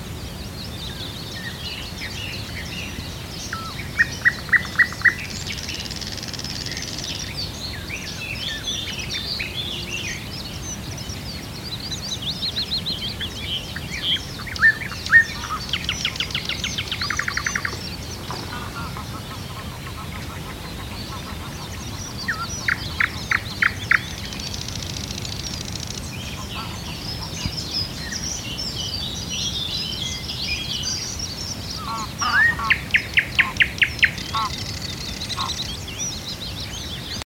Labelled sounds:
Thrush Nightingale (Luscinia luscinia)
- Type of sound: song